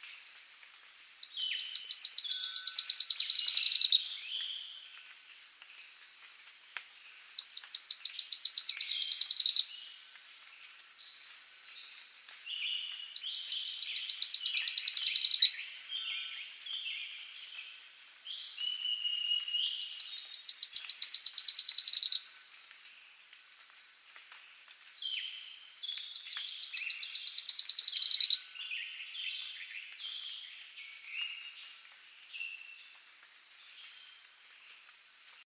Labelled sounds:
Roraiman Antbird (Myrmelastes saturatus)
- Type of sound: song